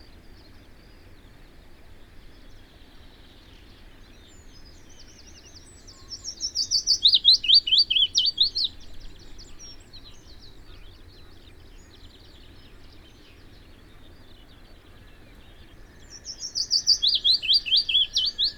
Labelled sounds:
Willow Warbler (Phylloscopus trochilus)
- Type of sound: song